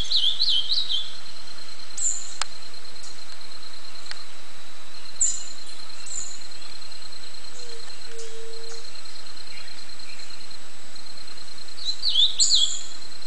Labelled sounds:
Ultramarine Grosbeak (Cyanoloxia brissonii)
- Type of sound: song